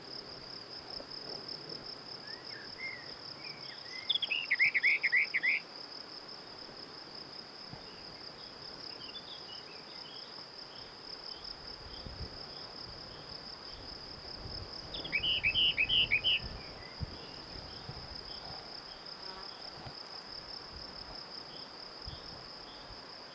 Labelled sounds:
Western Orphean Warbler (Curruca hortensis)
- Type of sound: song
- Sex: male
- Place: Veynes, Hautes-Alpes, Provence-Alpes-Côte d'Azur, France
- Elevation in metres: 1100
- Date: 2019-05-30 16:00